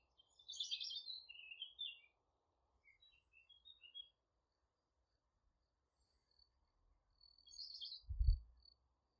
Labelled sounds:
Western Bonelli's Warbler (Phylloscopus bonelli)
- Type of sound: subsong
- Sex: male
- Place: Arrondissement d'Yssingeaux (near Boisset), Haute-Loire, Auvergne-Rhône-Alpes, France
- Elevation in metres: 900
- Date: 2023-07-15 09:30